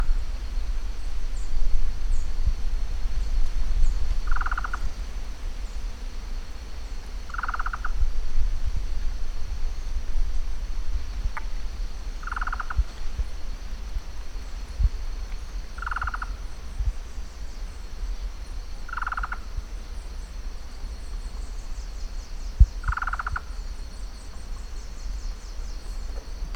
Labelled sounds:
Surucua Trogon (Trogon surrucura)
- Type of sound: call
- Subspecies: aurantius
- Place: Antônio Dias, Minas Gerais, Brazil
- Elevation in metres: 400
- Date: 2016-07-21 10:00